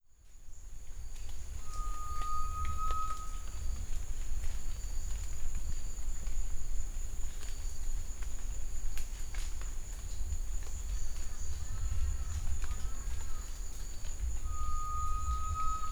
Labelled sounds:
Garnet Pitta (Erythropitta granatina)
- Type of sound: call
- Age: adult
- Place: Taman Negara National Park, Pahang, Malaysia
- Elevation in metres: 110
- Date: 2022-12-21 11:00
- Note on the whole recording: Same bird as featured in XC777986. Calls from bird near boardwalk on swamp loop, calling back to playback. Seen, but it was a damn close call